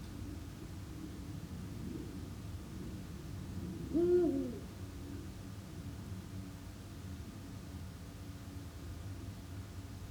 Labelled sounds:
Eurasian Eagle-Owl (Bubo bubo)